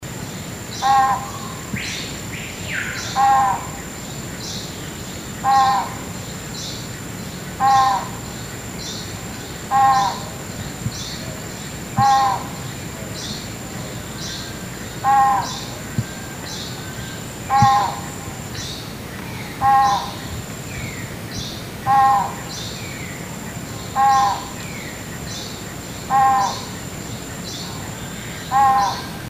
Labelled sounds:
Broad-billed Motmot (Electron platyrhynchum)
- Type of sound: song
- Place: Left bank of Rio Teles Pires, Paranaita, Mato Grosso, Brazil
- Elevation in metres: 190
- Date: 2009-06-09 08:55